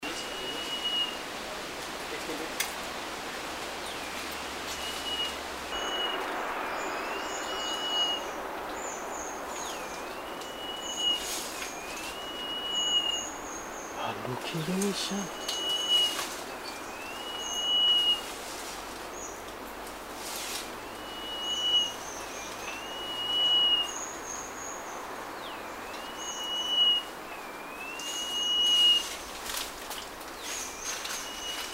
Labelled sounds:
Crossley's Vanga (Mystacornis crossleyi)
- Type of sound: song
- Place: Andasibe, Perinet, Toamasina, Madagascar
- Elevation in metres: 950
- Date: 2013-11-15 10:00